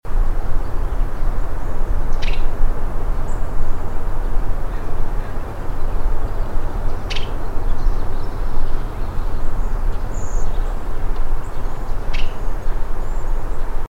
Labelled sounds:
Western Tanager (Piranga ludoviciana)
- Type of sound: call
- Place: Swan Lake, Victoria, Vancouver Island, BC, Canada
- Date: 2012-09-02 06:51